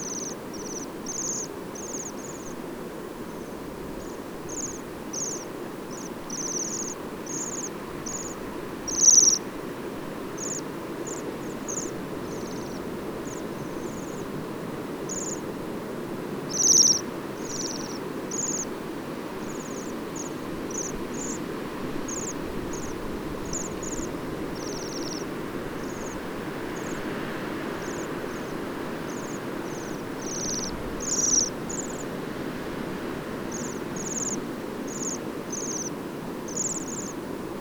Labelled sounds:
Bohemian Waxwing (Bombycilla garrulus)
- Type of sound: call